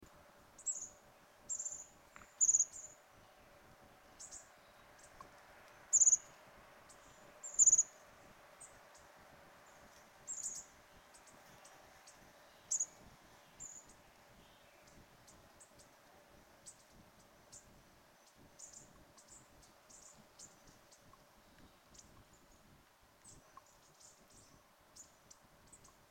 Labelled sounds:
American Bushtit (Psaltriparus minimus)
- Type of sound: call
- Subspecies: personatus
- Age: adult
- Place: Nepantla de Sor Juana Inés de la Cruz, Tepetlixpa, State of Mexico, Mexico
- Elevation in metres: 2200
- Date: 2021-10-28 08:00